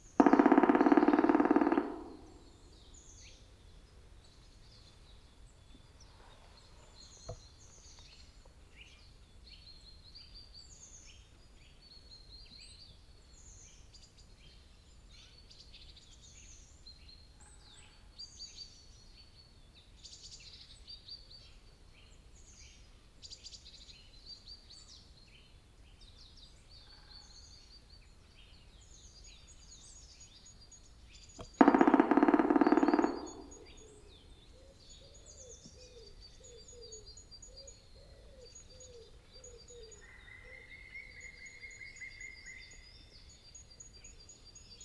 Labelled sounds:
Black Woodpecker (Dryocopus martius)
- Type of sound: drumming, song
- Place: Heidekreis (near Munster), Lower Saxony, Germany
- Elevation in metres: 70
- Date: 2023-02-12 10:14